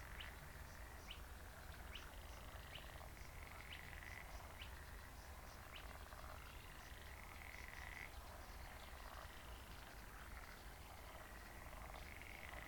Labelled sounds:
Baillon's Crake (Zapornia pusilla)
- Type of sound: song